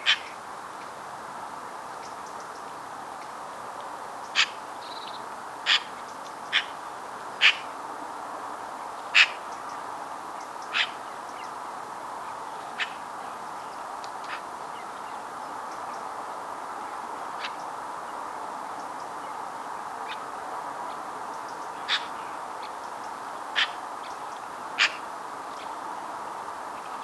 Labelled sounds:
Eurasian Magpie (Pica pica)
- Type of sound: call